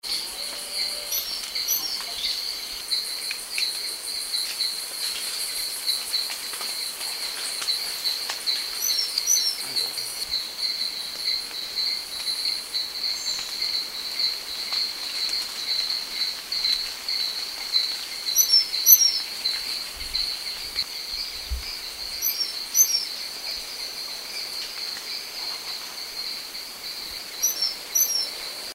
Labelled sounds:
Velvet Asity (Philepitta castanea)
- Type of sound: song
- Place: Ranomafana National Park, Fianarantsoa, Madagascar
- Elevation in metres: 1100
- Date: 2013-12-20 08:30